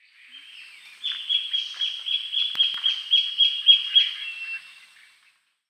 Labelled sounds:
Himalayan Cutia (Cutia nipalensis)
- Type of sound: song
- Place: Doi Pha Hom Pok National Park, Fang, Chiang Mai, Thailand
- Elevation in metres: 1700
- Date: 2016-03-03 16:30